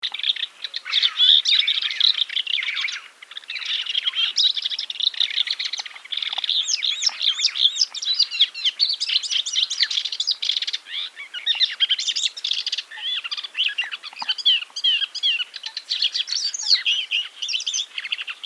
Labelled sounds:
Paddyfield Warbler (Acrocephalus agricola)
- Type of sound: song
- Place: Elsen Tasarkhai wetland, Tariat, Arkhangai, Mongolia
- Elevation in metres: 2100
- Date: 2017-06-02 06:48